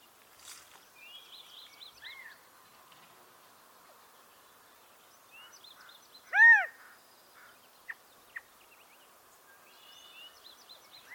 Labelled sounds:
California Quail (Callipepla californica)